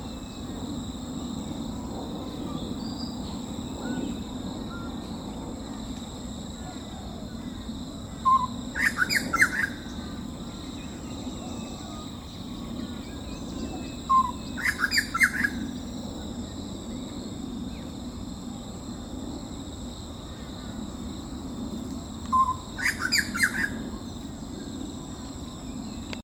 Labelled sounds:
Grey Butcherbird (Cracticus torquatus)
- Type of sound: song